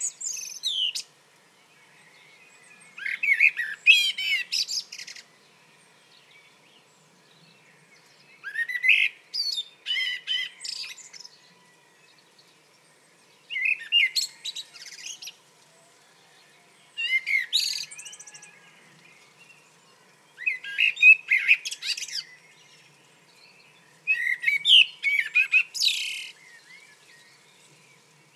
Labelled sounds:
Common Blackbird (Turdus merula)
- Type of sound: song